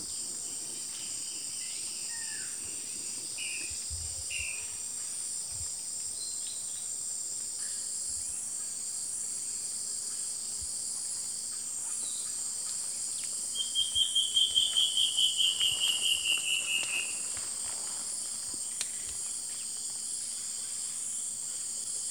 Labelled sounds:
Black-faced Antbird (Myrmoborus myotherinus)
- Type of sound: song